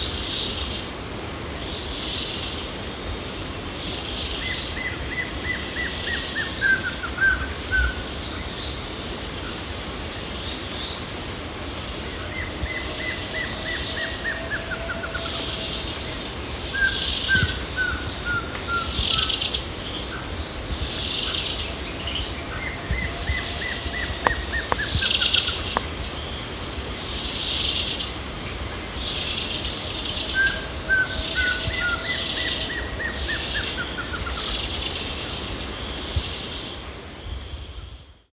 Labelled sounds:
White-streaked Antvireo (Dysithamnus leucostictus)
- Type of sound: song